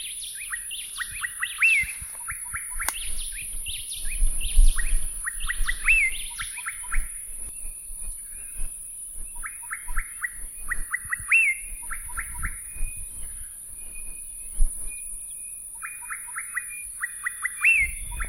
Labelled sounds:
Doherty's Bushshrike (Telophorus dohertyi)
- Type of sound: song
- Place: Nyungwe NP, Rwanda
- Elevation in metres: 2500
- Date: 2014-09-04 09:00